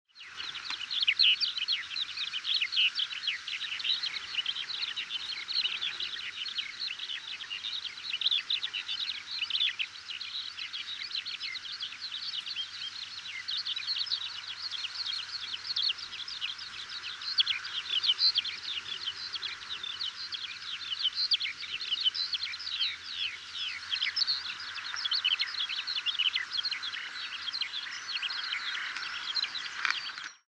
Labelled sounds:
Eurasian Skylark (Alauda arvensis)
- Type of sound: song
- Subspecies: japonica
- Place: Kiritappu area, Hokkaido, Japan
- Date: 2015-06-03 9:00